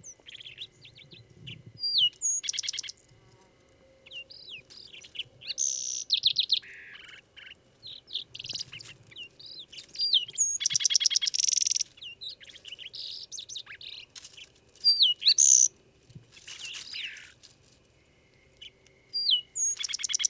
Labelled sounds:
Green-tailed Towhee (Pipilo chlorurus)
- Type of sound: song